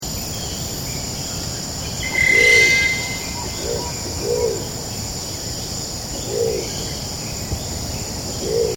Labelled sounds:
Eclectus Parrot (Eclectus roratus)
- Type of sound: song
- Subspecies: polychloros
- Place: Sansundi, Biak, Papua, Indonesia
- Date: 1997-01-14 16:50